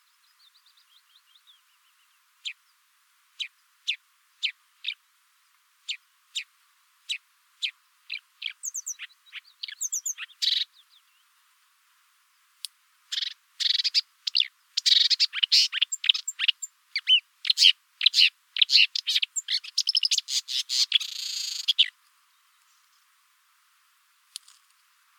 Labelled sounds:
Marsh Warbler (Acrocephalus palustris)
- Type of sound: song